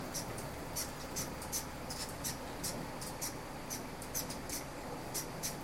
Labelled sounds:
Berylline Hummingbird (Saucerottia beryllina)
- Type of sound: call
- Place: Finca El Pilar, San Cristobal El Bajo, Sacatepequez, Guatemala
- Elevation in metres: 1608
- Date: 2010-08-26